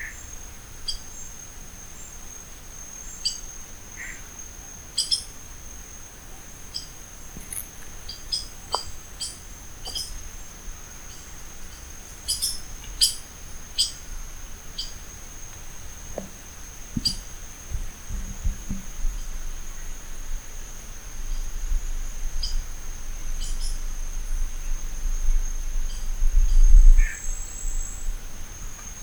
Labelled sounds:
Blue-black Grosbeak (Cyanoloxia cyanoides)
- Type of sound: call